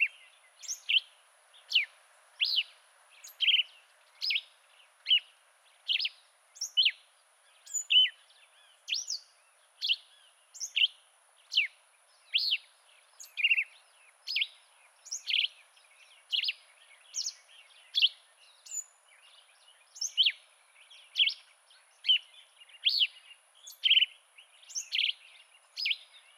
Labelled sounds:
Yellow-green Vireo (Vireo flavoviridis)
- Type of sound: song